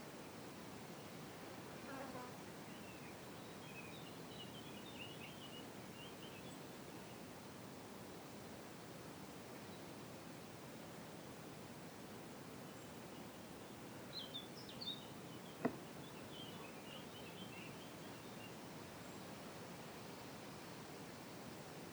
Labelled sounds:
Eurasian Blackcap (Sylvia atricapilla)